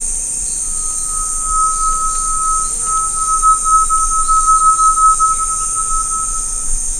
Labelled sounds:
Brazilian Tinamou (Crypturellus strigulosus)
- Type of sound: song
- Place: Manu Wildlife Centre, Madre de Dios, Peru
- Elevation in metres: 300
- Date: 2009-10-30 16:07